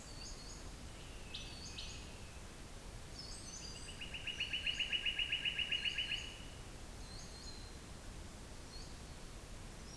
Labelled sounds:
Rufous Whistler (Pachycephala rufiventris)
- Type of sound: song
- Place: Woondum National Park, Australia
- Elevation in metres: 100
- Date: 2015-09-20 06:45